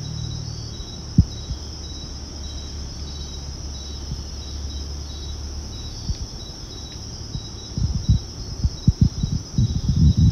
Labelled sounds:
Black-and-white Owl (Strix nigrolineata)
- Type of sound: song